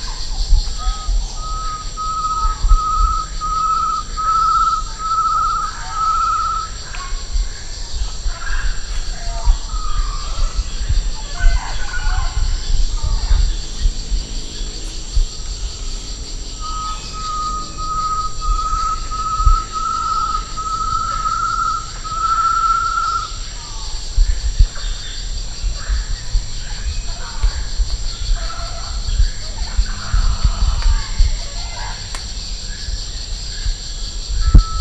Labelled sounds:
Great Tinamou (Tinamus major)
- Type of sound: song